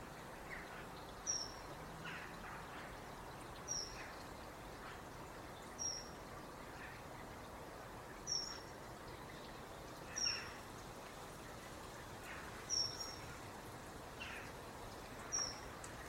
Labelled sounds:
Dunnock (Prunella modularis)
- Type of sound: begging call
- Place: Genneper Parken, Eindhoven, Noord-Brabant, Netherlands
- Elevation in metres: 20
- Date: 2020-07-14 07:34